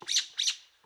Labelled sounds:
Woodhouse's Scrub Jay (Aphelocoma woodhouseii)
- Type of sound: call
- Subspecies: sumichrasti
- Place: San Agustín Etla, San Agustín Etla, Oaxaca, Mexico
- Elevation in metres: 1800
- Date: 2021-03-11 08:30